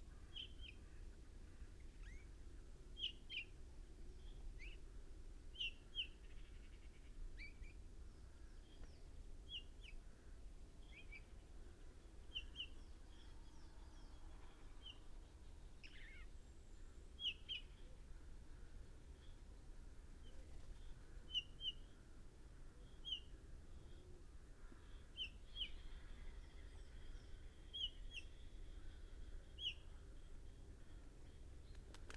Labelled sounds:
Eurasian Bullfinch (Pyrrhula pyrrhula)
- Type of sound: call